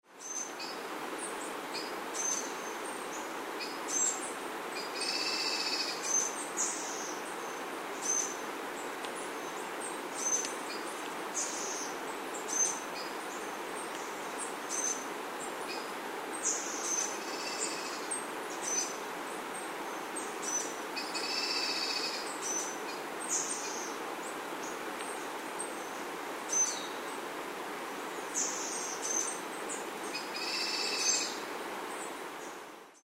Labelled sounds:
Grass-green Tanager (Chlorornis riefferii)
- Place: DCS Campoalegre - Carretera entrada San Vicente, Santa Rosa de Cabal, Risaralda, Colombia
- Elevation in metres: 2600
- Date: 2019-11-11 11:00